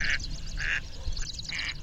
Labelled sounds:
Mexican Duck (Anas diazi)
- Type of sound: flight call
- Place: Isla de las aves, Atlacomulco, Estado de México, Mexico
- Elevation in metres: 2700
- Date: 2017-06-23 07:00